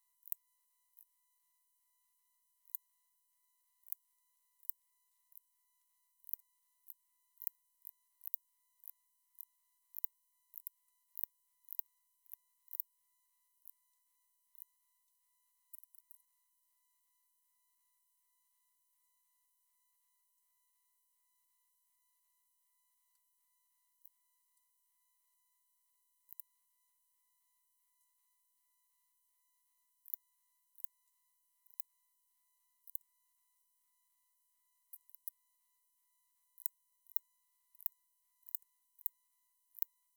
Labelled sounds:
Mediterranean Katydid (Phaneroptera nana)